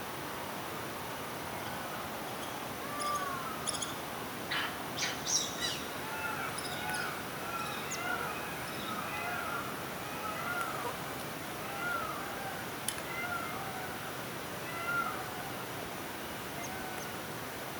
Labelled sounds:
Indian Peafowl (Pavo cristatus)
- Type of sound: song